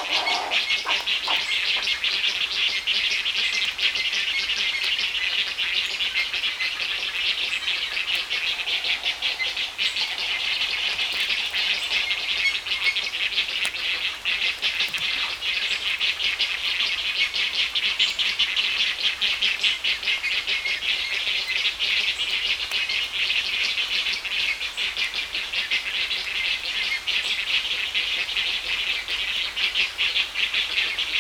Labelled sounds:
Grey Heron (Ardea cinerea)